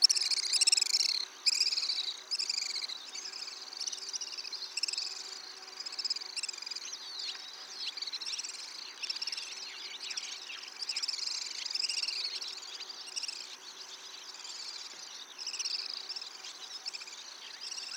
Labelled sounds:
House Swift (Apus nipalensis)
- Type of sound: call